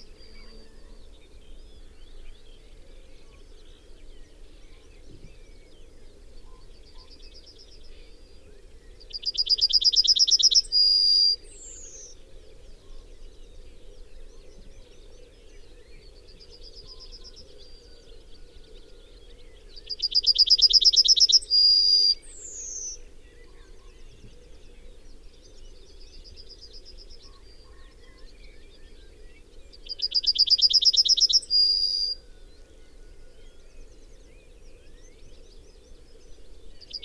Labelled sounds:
Yellowhammer (Emberiza citrinella)
- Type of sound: song